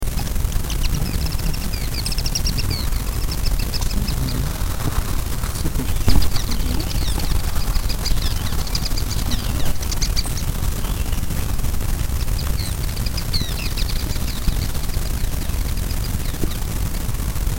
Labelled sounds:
Spot-fronted Swift (Cypseloides cherriei)
- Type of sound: flight call
- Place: Reserva Las Grallarias, Mindo, Pichincha, Ecuador
- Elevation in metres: 2000
- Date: 2009-08-17 9:00
- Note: Flock of about 30 birds